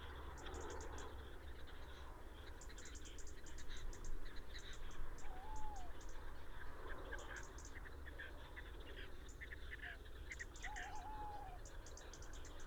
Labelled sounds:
Red-legged Partridge (Alectoris rufa)